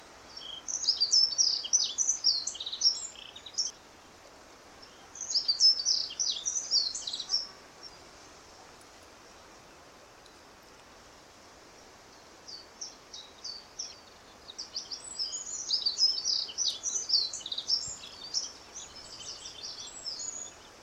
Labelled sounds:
Dunnock (Prunella modularis)
- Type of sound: song
- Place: Parque do Bom Jesus (near Braga), Braga, Braga, Portugal
- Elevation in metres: 400
- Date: 2024-05-08 08:45